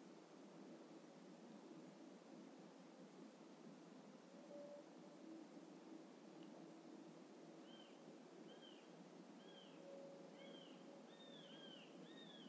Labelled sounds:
Northern Goshawk (Accipiter gentilis)
- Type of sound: call